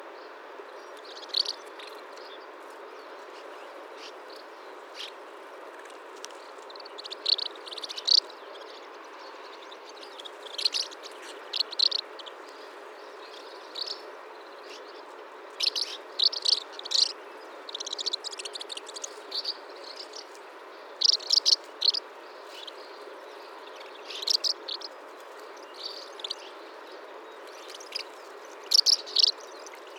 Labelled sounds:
Asian House Martin (Delichon dasypus)
- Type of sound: call, flight call
- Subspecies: dasypus
- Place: Plastun, Terneysky District, Primorskiy kray, Russian Federation
- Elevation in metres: 10
- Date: 2011-05-28 12:00